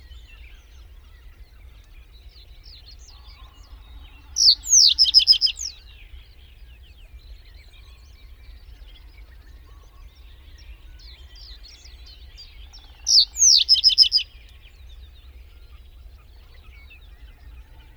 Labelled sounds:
Common Reed Bunting (Emberiza schoeniclus)
- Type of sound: song